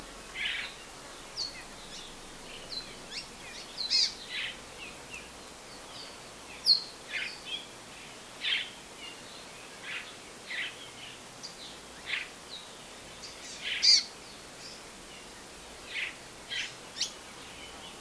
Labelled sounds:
Akohekohe (Palmeria dolei)
- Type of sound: call
- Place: TNC Waikamoi Preserve, Maui County, Hawaii, United States
- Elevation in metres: 1700
- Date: 2010-09-21 09:01
- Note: Raspy 'akohekohe calls. TNC Waikamoi Preserve, during the 2010 Maui Forest Birds Recovery Project TNC Waikamoi Rare Bird Survey. Sony PCM-M10, internal microphones, converted from 96/16 WAV with Audacity, high pass filtered (settings 1kHz, 6dB) to reduce wind and helicopter noise